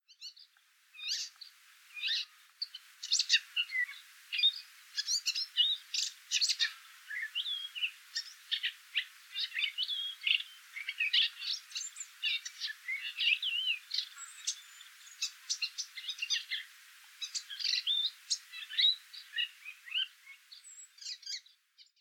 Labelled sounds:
Icterine Warbler (Hippolais icterina)
- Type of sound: song
- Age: adult
- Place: City of Matlosana, Southern DC, North West, South Africa
- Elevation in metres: 1500
- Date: 2020-01-15 09:30
- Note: Calling from middle of large, bushy tree